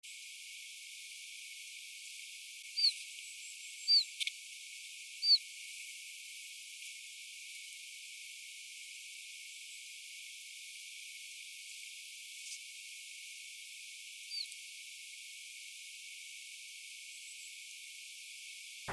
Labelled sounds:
Mountain Chiffchaff (Phylloscopus sindianus)
- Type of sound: call
- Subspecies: lorenzii
- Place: Abchasia, Gory, Georgia
- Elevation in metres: 1800
- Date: 2014-08-22 15:30